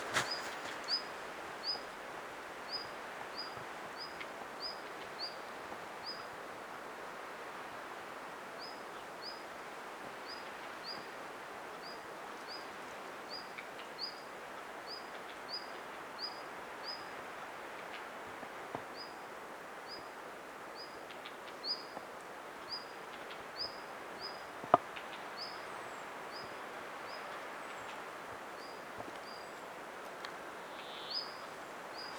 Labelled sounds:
Red-flanked Bluetail (Tarsiger cyanurus)
- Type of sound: alarm call
- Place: Kuusamo (near Ahvenniemi), Koillismaa, Northern Ostrobothnia, Finland
- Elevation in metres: 260
- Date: 2022-05-22 16:00